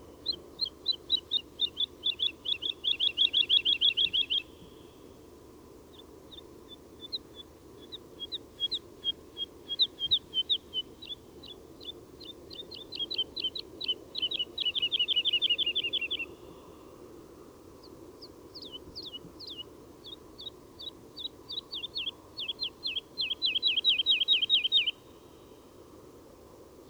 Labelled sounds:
Woodlark (Lullula arborea)
- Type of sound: song